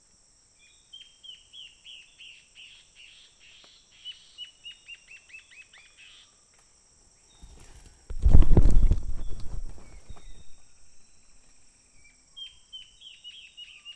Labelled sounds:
Peruvian Warbling Antbird (Hypocnemis peruviana)
- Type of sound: song